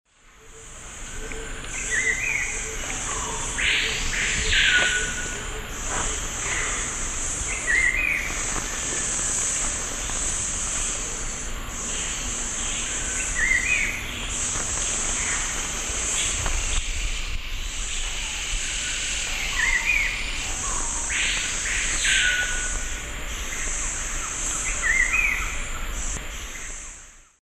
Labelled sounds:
Slate-colored Grosbeak (Saltator grossus)
- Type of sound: song
- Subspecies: grossus
- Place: Sucumbíos: 'Sacha Lodge', n bank Río Napo, Ecuador
- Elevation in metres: 220